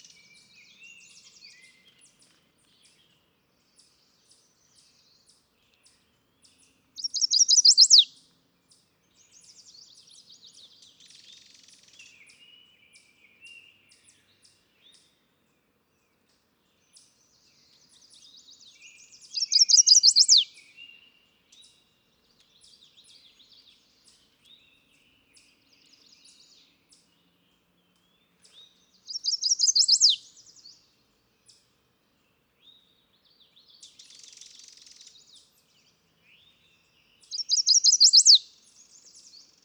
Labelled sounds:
Chestnut-sided Warbler (Setophaga pensylvanica)
- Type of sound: song